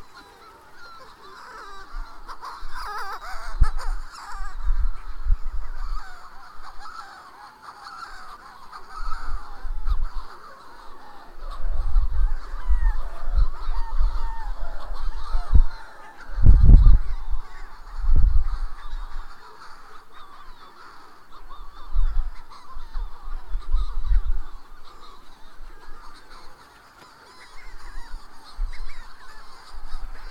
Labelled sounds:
Manx Shearwater (Puffinus puffinus)